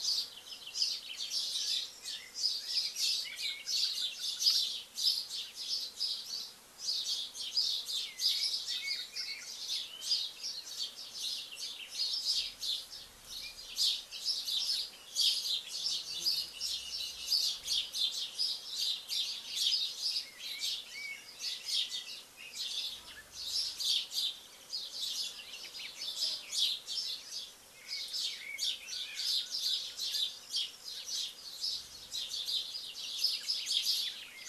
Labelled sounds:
House Sparrow (Passer domesticus)